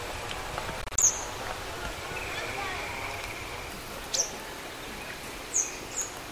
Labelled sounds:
Eastern Yellow Wagtail (Motacilla tschutschensis)
- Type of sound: call
- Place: Damar Island, Southwest Maluku, Indonesia
- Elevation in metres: 320
- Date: 2014-10-16 15:30
- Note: Originally thought this was a Grey Wag but someone kindly pointed out it was an Eastern Yellow Wag